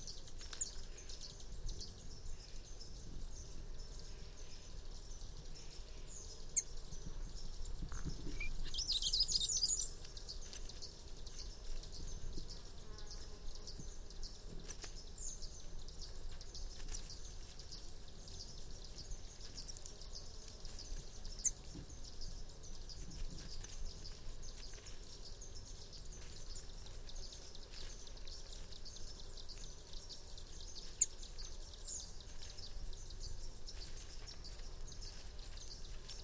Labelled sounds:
Cinnamon-bellied Flowerpiercer (Diglossa baritula)
- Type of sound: call, song
- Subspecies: baritula
- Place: Mex, Jalisco, Volcano de Colima, Mexico
- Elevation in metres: 3700
- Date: 2017-01-06 15:00
- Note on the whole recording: wildtronics mono amplified dr05 three birds eating in purplish flowers